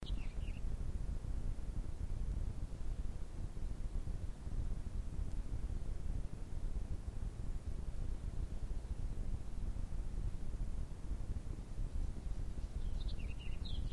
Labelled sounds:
Little Rock Thrush (Monticola rufocinereus)
- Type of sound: song
- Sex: male
- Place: Lake Elementaita, Kenya
- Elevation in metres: 1800
- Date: 2014-09-14 08:00